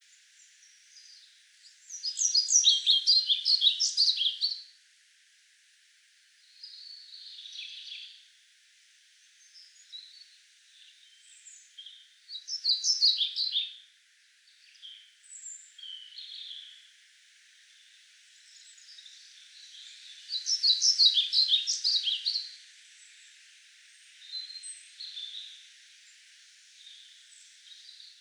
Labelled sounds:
European Pied Flycatcher (Ficedula hypoleuca)
- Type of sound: song
- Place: Hilversum, Hilversum, Noord-Holland, Netherlands
- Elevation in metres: 10
- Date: 2015-05-20 14:40